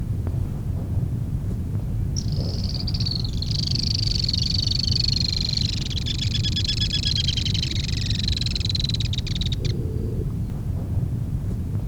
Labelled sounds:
Dark-winged Canastero (Asthenes arequipae)
- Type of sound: song
- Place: Putre, CH, Chile
- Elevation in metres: 3600
- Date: 2005-12-09 18:47
- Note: Habitat: edge of fields in scrub above village. Weather: Overcast. Perch height: 4m. Distance to observer: 12m. Id-ed by: Sight. Sex of main vocalizer: Pair?. Number vocalizing: 2